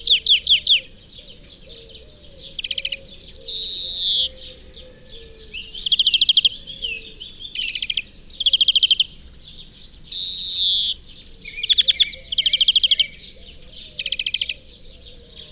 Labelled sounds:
European Greenfinch (Chloris chloris)
- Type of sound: call, song
- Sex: male
- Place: Ryedale District (near Helperthorpe), North Yorkshire, England, United Kingdom
- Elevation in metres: 80
- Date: 2011-05-27 04:58
- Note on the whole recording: Greenfinch song and call ... not filtered ... parabolic